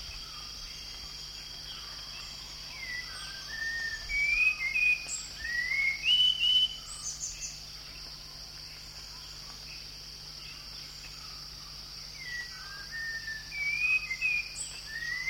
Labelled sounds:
Spot-winged Thrush (Geokichla spiloptera)
- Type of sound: song